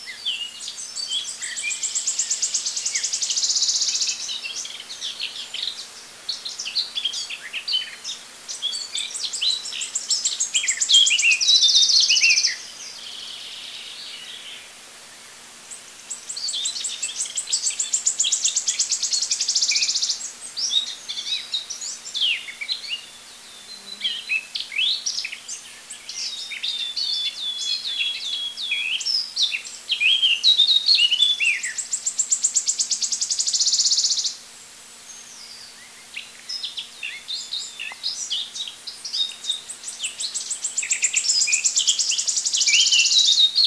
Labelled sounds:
Eurasian Blackcap (Sylvia atricapilla)
- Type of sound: song